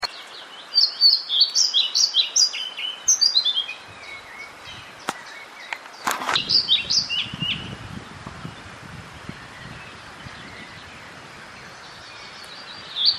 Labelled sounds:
European Pied Flycatcher (Ficedula hypoleuca)
- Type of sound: song
- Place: Vollom vest, Lindaas, Hordaland, Norway
- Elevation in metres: 15
- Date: 2011-05-23 10:00